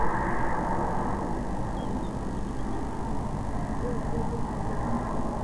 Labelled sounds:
European Robin (Erithacus rubecula)
- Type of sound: song
- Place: Arrondissement des Sables-d'Olonne (near Challans), Vendée, Pays de la Loire, France
- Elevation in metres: 50
- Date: 2021-10-23 06:19
- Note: Hello, Completly unknown this one... Help welcome Greetings